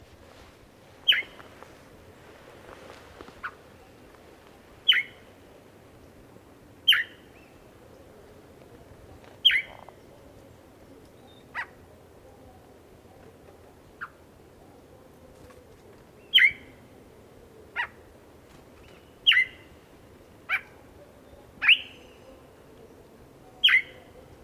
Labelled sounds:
Blue-and-white Mockingbird (Melanotis hypoleucus)
- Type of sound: call
- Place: Ocozocoautla de Espinosa, Chiapas, Mexico
- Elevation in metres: 850
- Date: 2015-01-25 09:00
- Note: SAme bird calling after play-back